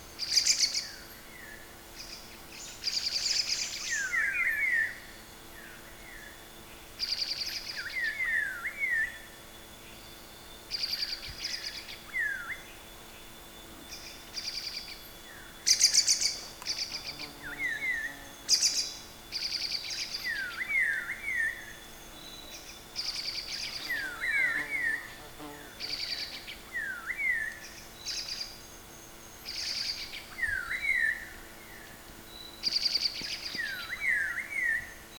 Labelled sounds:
Zamboanga Bulbul (Hypsipetes rufigularis)
- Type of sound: call